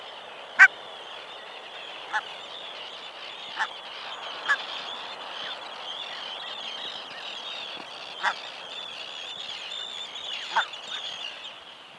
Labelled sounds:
Barnacle Goose (Branta leucopsis)
- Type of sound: alarm call
- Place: Eastern Region, Iceland
- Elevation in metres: 10
- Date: 2018-08-09 19:00